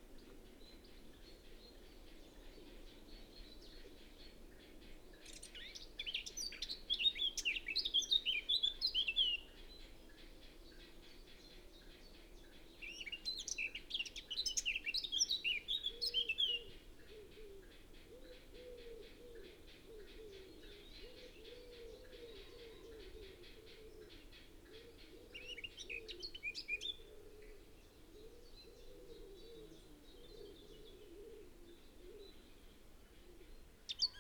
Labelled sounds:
Eurasian Blackcap (Sylvia atricapilla)
- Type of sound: song